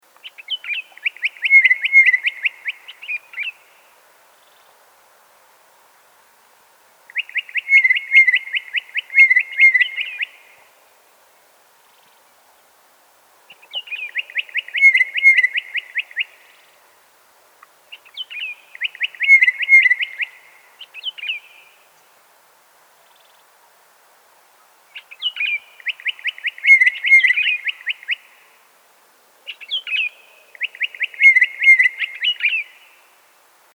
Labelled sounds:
Bokmakierie (Telophorus zeylonus)
- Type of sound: song
- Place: Springbok (watertank trail), Northern Cape, South Africa
- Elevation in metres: 1000
- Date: 2017-09-13